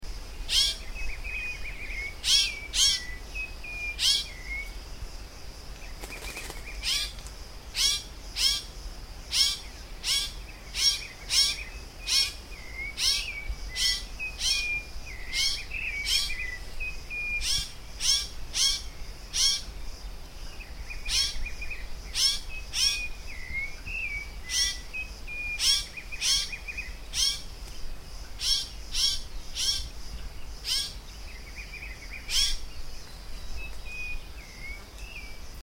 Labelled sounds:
Golden-winged Cacique (Cacicus chrysopterus)
- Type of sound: call
- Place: Rio da Prata, Antônio Prado, Rio Grande do Sul, Brazil
- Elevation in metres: 290
- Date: 2008-12-01